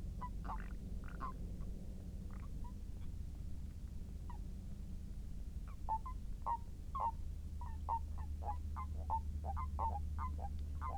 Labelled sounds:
Common Toad (Bufo bufo)
- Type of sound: advertisement call